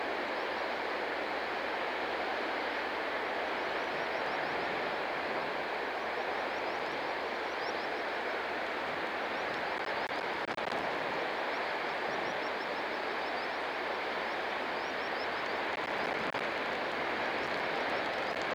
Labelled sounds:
Common Sandpiper (Actitis hypoleucos)
- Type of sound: nocturnal flight call
- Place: Île-de-Sein, Finistère, Bretagne, France
- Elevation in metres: 0
- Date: 2019-10-06 01:00